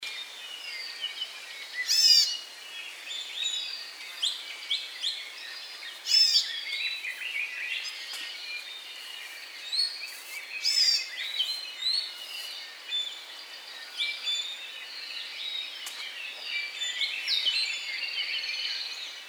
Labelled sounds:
Hawaii Amakihi (Chlorodrepanis virens)
- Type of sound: call
- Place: Hakalau NWR, E slope Mauna Kea, Hawai'i (Big Island), HA, United States
- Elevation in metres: 1900
- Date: 2014-04-12 14:00
- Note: Natural calls from a bird, foraging in Rubus low in understory in O'hia-dominated fairly natural forest